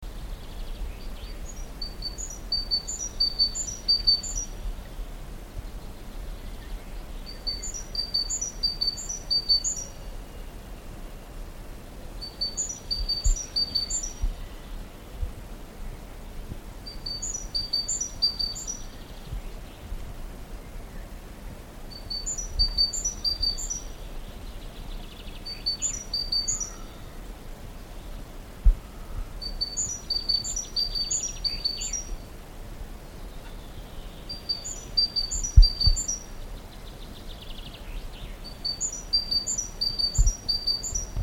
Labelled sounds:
Great Tit (Parus major)
- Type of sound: song
- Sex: male
- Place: Ruotila, Kouvola, Kymenlaakso, Finland
- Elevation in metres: 40
- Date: 2015-07-06 04:03
- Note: No filter